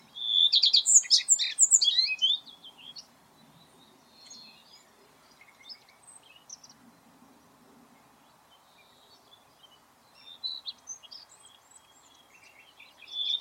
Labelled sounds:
Common Redstart (Phoenicurus phoenicurus)
- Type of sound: song
- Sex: male
- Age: adult
- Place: Handschuhsheimer Feld, (near Heidelberg), Baden-Württemberg, Germany
- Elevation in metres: 110
- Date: 2023-04-27 11:41